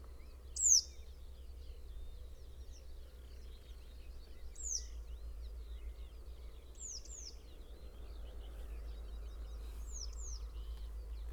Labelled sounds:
Western Yellow Wagtail (Motacilla flava)